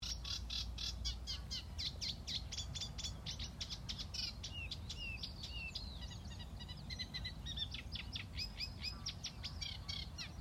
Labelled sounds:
Eurasian Reed Warbler (Acrocephalus scirpaceus)
- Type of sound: dawn song, song
- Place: Great Britain (near Dunwich), Suffolk, England, United Kingdom
- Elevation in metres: 0
- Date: 2021-04-30 07:00
- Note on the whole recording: Bittern booming at 1 minute in